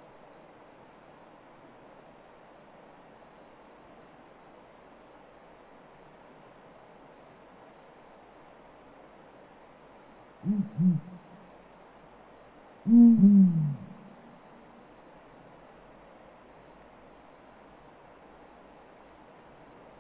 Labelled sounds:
Blakiston's Fish Owl (Bubo blakistoni)
- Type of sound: duet